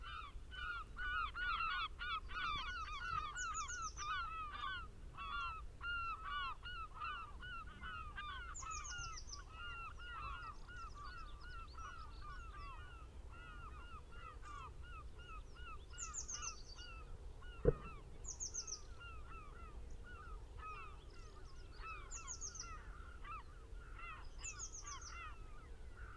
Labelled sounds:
European Herring Gull (Larus argentatus)
- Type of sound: call, flight call
- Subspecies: argentatus
- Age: adult
- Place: Ryedale District (near Helperthorpe), North Yorkshire, England, United Kingdom
- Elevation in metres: 80
- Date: 2021-03-22 07:20
- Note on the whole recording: Herring gull call ... dpa 4060s in parabolic to MixPre3 ... not edited ... background noise